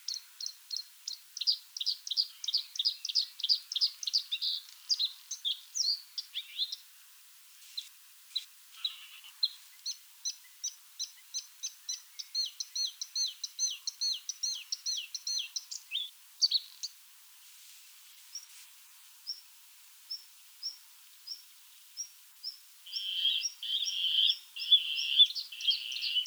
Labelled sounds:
Bluethroat (Luscinia svecica)
- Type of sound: song